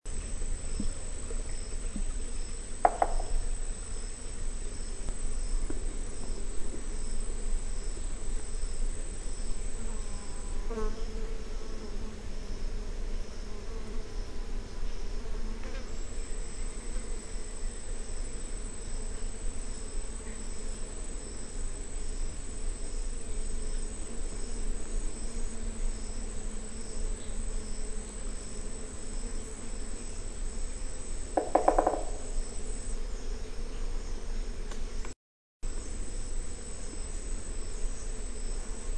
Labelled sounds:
Crimson-crested Woodpecker (Campephilus melanoleucos)
- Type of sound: drumming
- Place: Cristalino Jungle Lodge, MT, Brazil
- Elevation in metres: 260
- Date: 2003-04-05 08:57
- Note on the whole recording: dry woodland on rocky hilltop - two cuts, natural and after playback